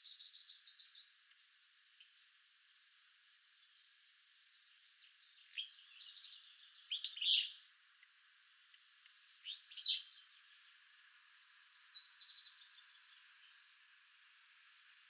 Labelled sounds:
Willow Flycatcher (Empidonax traillii)
- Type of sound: song